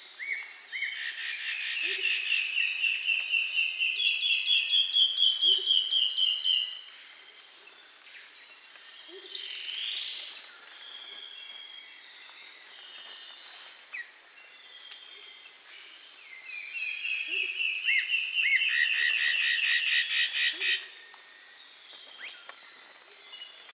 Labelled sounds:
Pearly Antshrike (Megastictus margaritatus)